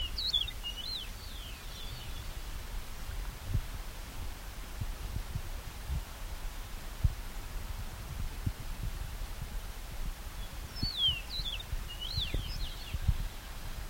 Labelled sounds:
Eastern Meadowlark (Sturnella magna)
- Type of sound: song
- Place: Soatá, Alto Onzaga, Santander, Colombia
- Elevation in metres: 2500
- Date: 2005-10-01 16:26